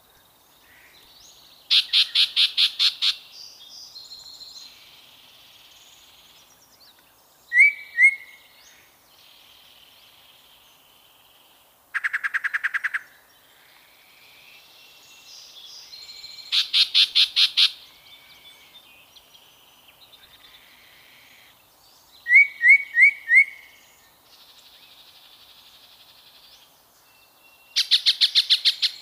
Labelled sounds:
Yellow-breasted Chat (Icteria virens)
- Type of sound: song